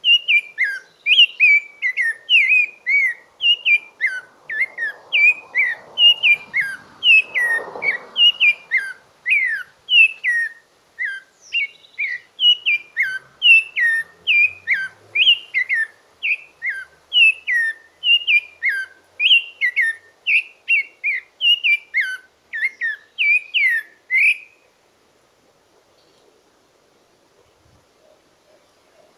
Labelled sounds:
Rufous-bellied Thrush (Turdus rufiventris)
- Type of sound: song